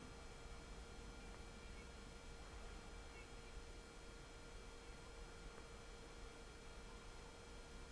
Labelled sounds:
Eurasian Bullfinch (Pyrrhula pyrrhula)
- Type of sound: call
- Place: Gmina Chrzanów (near Płaza), Chrzanów County, Lesser Poland Voivodeship, Poland
- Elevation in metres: 340
- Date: 2021-12-25 12:45